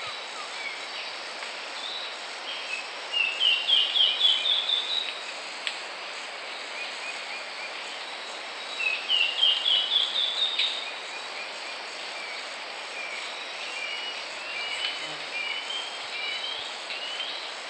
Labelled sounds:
Long-winged Antwren (Myrmotherula longipennis)
- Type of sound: song